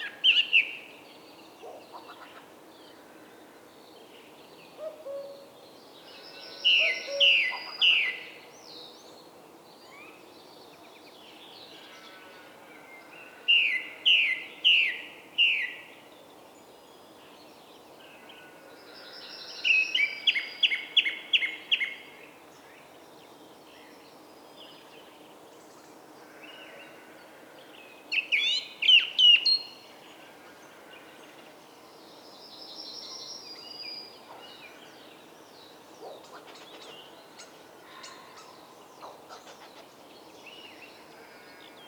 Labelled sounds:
Song Thrush (Turdus philomelos)
- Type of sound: song